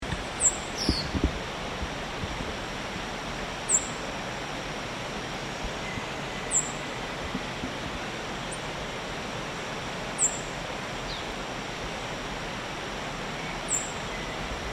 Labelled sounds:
Buff-throated Saltator (Saltator maximus)
- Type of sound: call
- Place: El Valle de Anton, Cocle, Panama
- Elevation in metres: 600
- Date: 2007-01-05 16:00